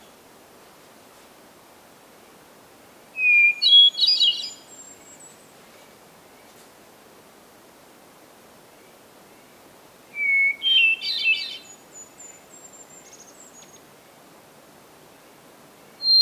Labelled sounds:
Hermit Thrush (Catharus guttatus)
- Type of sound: song